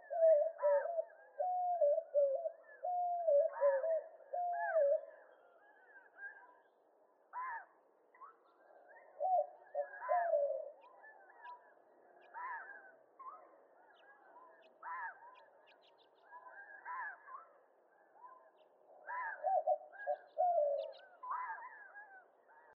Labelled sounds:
White-winged Dove (Zenaida asiatica)
- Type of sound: song